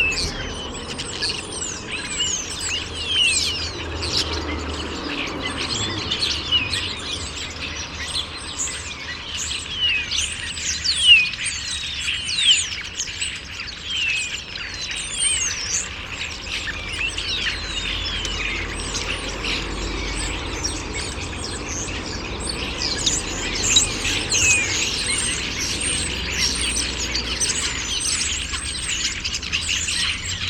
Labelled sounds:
Common Starling (Sturnus vulgaris)
- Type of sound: song